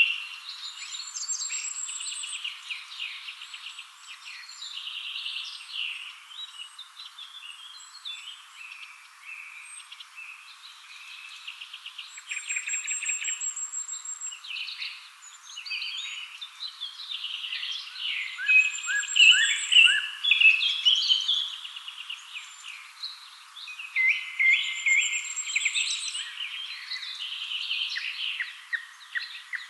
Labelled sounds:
Common Firecrest (Regulus ignicapilla)
- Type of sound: call